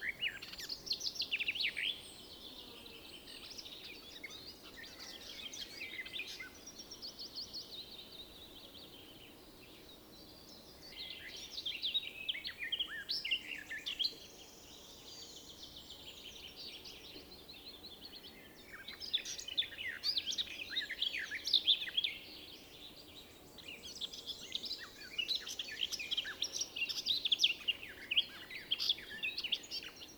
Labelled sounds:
Garden Warbler (Sylvia borin)
- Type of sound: song